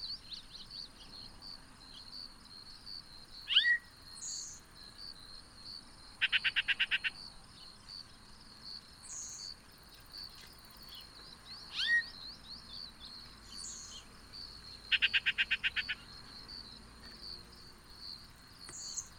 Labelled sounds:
Yellow-breasted Chat (Icteria virens)
- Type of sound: song